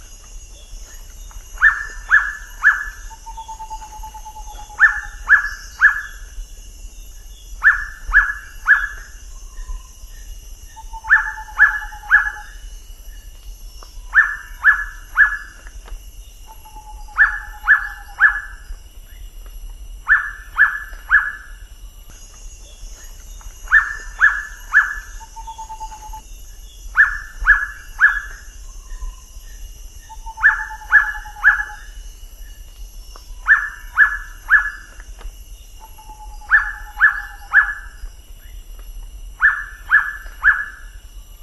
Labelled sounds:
Hooded Pitta (Pitta sordida)
- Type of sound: song
- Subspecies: mulleri
- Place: Sandakan, Bahagian Sandakan, Sabah, Malaysia
- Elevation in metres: 80
- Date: 2015-09-23 07:30
- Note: Note the 3 syllable song